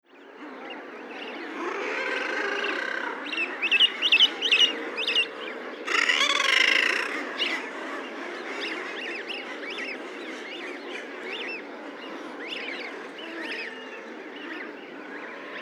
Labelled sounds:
Common Murre (Uria aalge)
- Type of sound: call
- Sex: female, male
- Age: juvenile
- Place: Stora Karlsö, Gotland, Sweden
- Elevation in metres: 30
- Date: 2018-07-07 07:39
- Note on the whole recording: Adult and juvenil bird on breeding clif. Higt pitch call is juvenil